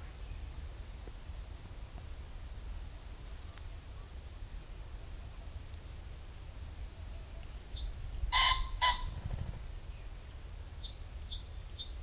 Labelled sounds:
Forest Wagtail (Dendronanthus indicus)
- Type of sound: song